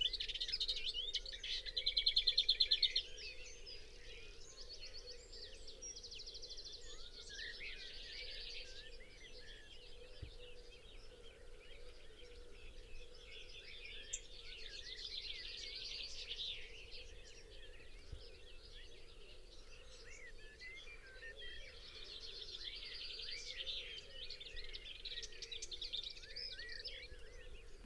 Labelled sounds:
Lesser Whitethroat (Curruca curruca)
- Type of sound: song